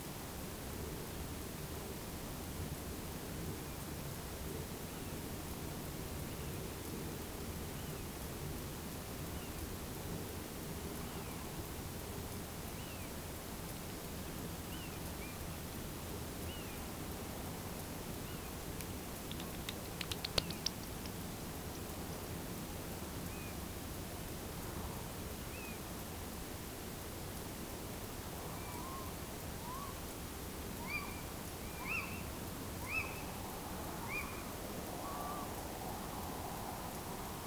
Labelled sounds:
Little Owl (Athene noctua)